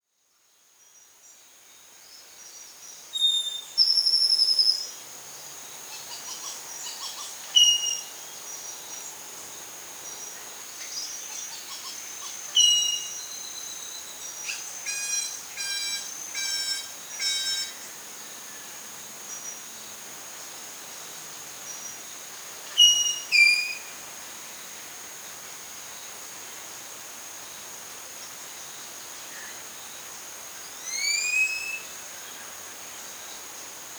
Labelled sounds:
Great-tailed Grackle (Quiscalus mexicanus)
- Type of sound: song
- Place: Naturalmente B&B, Las Lajas, Panama
- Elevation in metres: 80
- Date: 2023-12-06 07:04